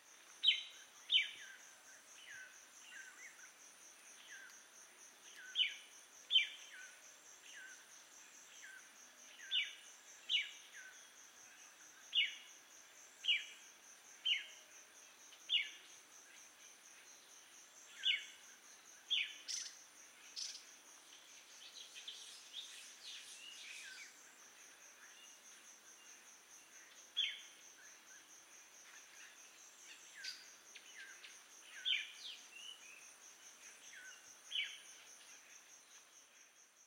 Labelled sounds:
Red-tailed Greenbul (Criniger calurus)
- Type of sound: call
- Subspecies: verreauxi
- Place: Parc National de la Forêt du Banco, Abidjan, Ivory Coast
- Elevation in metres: 30
- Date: 2016-07-24 10:00
- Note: Not seen calling, but 2-3 birds in mixed species flock and calls seem to match this species pretty well